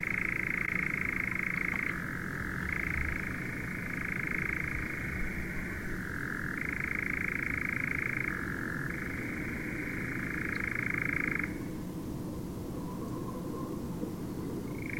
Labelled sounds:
European Nightjar (Caprimulgus europaeus)
- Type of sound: song
- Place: Vänersborg Municipality, Västra Götalands län, Sweden
- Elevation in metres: 90
- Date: 2020-05-28 23:30